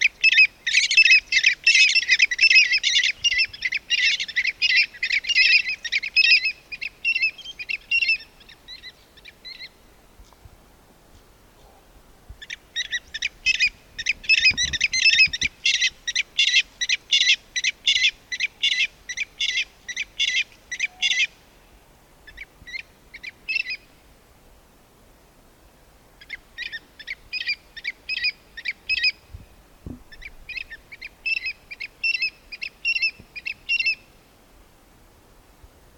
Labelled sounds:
Orange River Francolin (Scleroptila gutturalis)
- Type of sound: call